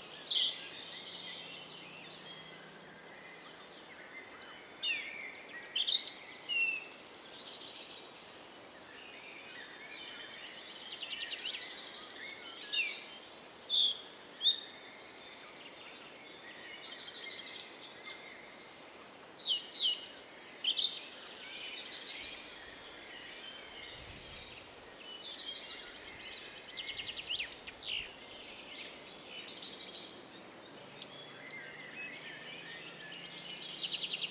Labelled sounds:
Collared Flycatcher (Ficedula albicollis)
- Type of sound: song